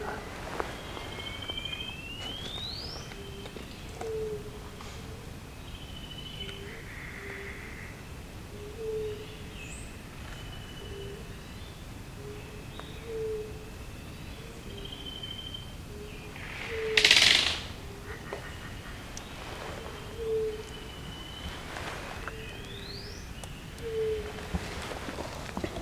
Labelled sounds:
Sickle-winged Guan (Chamaepetes goudotii)
- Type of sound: flight call, song
- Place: San Lorenzo road, Santa Marta mountains, Magdalena, Colombia
- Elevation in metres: 2200
- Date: 2016-04-04 07:00